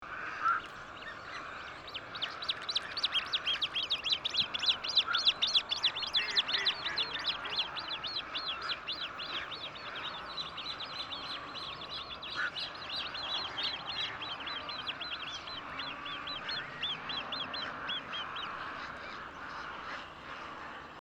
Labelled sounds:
Great Crested Grebe (Podiceps cristatus)
- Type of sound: call
- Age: juvenile
- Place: El Montsià (near Amposta), Tarragona, Catalunya, Spain
- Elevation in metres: 0
- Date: 2016-09-22 19:30
- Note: 2 juveniles with the adult